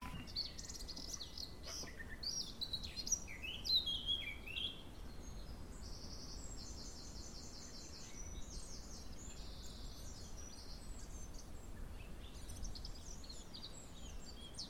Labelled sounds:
Eurasian Blackcap (Sylvia atricapilla)
- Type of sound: song
- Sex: male
- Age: adult
- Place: Nigg, Highland Council, Scotland, United Kingdom
- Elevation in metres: 40
- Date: 2023-04-26 17:30